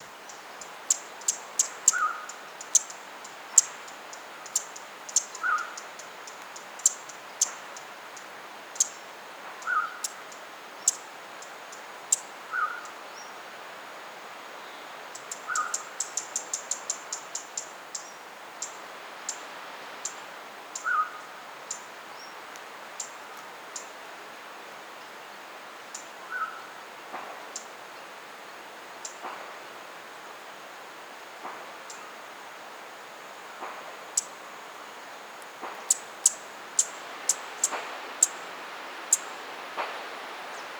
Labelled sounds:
Pale-billed Flowerpecker (Dicaeum erythrorhynchos)
- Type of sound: call
- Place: Kalawana, Ratnapura, Sabaragamuwa Province, Sri Lanka
- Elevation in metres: 300
- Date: 2015-01-25 13:00
- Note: 2 birds; river in background